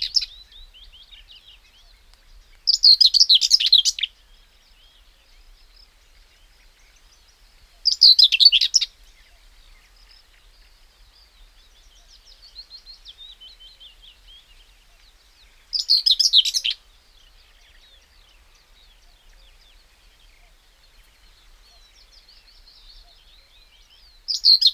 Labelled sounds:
Common Whitethroat (Curruca communis)